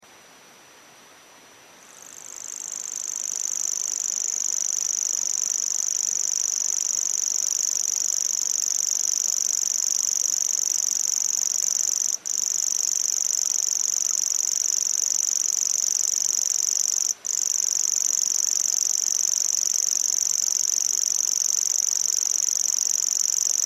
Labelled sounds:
Common Grasshopper Warbler (Locustella naevia)
- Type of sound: song
- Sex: male
- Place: Hella, Radoey, Hordaland, Norway
- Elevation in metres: 30
- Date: 2017-05-05 02:00